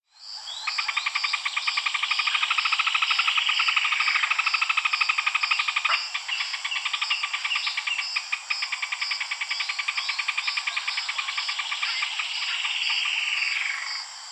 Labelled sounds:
Bamboo Foliage-gleaner (Anabazenops dorsalis)
- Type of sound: rattle
- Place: Manu Amazonia Lodge, Cuzco, Peru
- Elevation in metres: 200
- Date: 2009-07-21 15:30
- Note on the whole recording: ID certainty 100%. (Archiv. tape 542 side A track 125 seq. A)